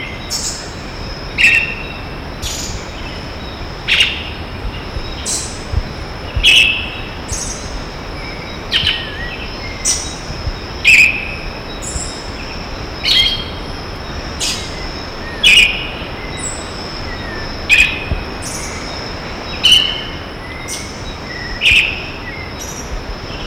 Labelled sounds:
Black-hooded Thrush (Turdus olivater)
- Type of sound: song
- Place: Rancho Grande area, Aragua, Venezuela
- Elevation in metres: 1200
- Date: 1995-03-25 17:00
- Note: ID certainty 80%. (Archiv. tape 16 side A track 17 seq. A)